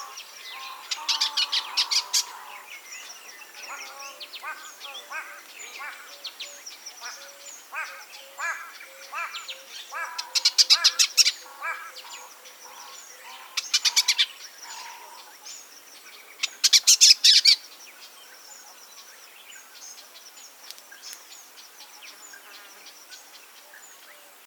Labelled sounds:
Upcher's Warbler (Hippolais languida)
- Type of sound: song